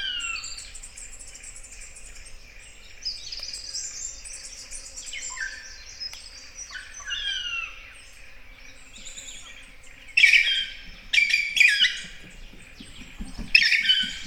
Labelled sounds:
Grey Currawong (Strepera versicolor)